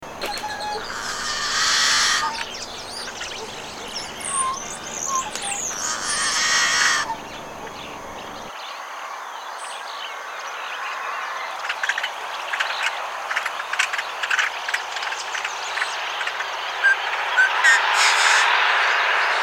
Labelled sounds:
Yellow-headed Blackbird (Xanthocephalus xanthocephalus)
- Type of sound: call, song
- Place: Laguna Zapotlán, Jalisco, Mexico
- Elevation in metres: 1500
- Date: 2015-04-07 08:54